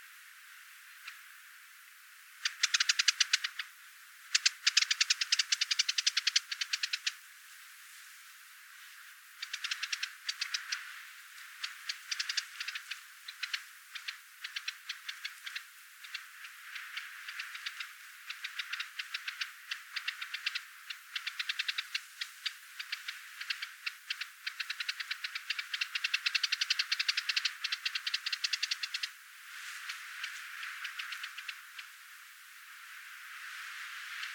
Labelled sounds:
Sardinian Warbler (Curruca melanocephala)
- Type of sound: alarm call